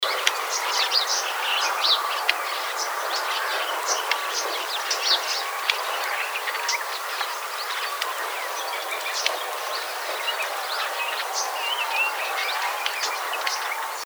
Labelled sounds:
Bluethroat (Luscinia svecica)
- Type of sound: call
- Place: West of Chhari Lake, Kutch, Gujarat (1), India
- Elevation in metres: 10
- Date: 2014-01-21 08:14